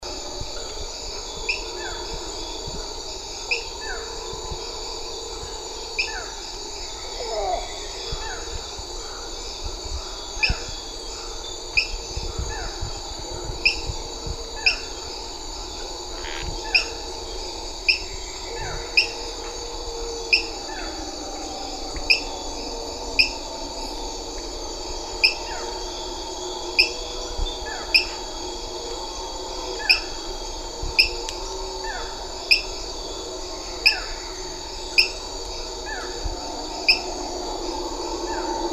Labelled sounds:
Barred Forest Falcon (Micrastur ruficollis)
- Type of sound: call
- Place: Itaituba, Para, Brazil
- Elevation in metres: 70
- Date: 2012-12-11 06:00